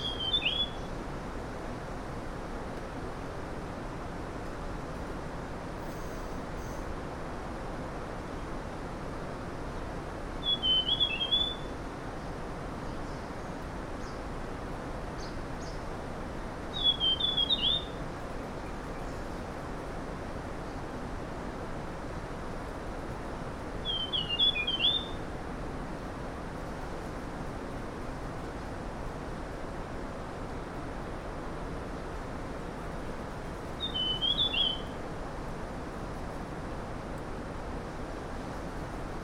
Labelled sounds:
Dusky Fulvetta (Schoeniparus brunneus)
- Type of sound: song